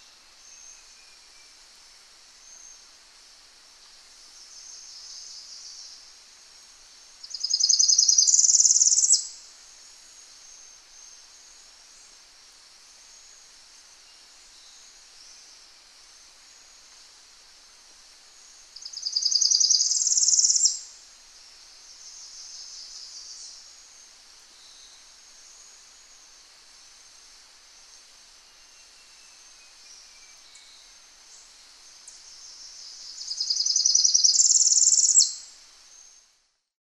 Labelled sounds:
Tropical Parula (Setophaga pitiayumi)
- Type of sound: song